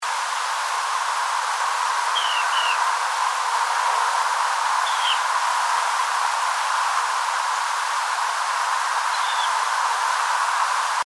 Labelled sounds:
Dunlin (Calidris alpina)
- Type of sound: nocturnal flight call
- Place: Great Britain (near Hexham), Northumberland, England, United Kingdom
- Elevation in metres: 150
- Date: 2021-11-15 05:30